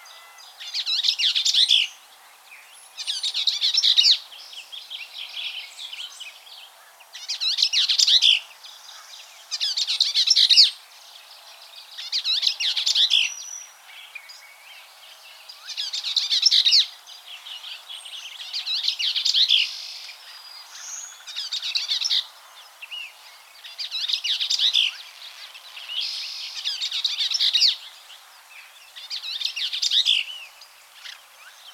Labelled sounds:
Bell's Vireo (Vireo bellii)
- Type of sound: song